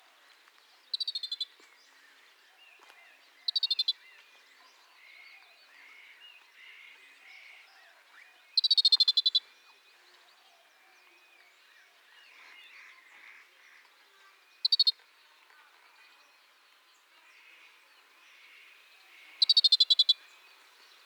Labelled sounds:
Grey-capped Greenfinch (Chloris sinica)
- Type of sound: call
- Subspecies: sinica
- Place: Xuanzhong Temple, Taiyuan, Shanxi, China
- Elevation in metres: 1100
- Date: 2012-04-21 08:00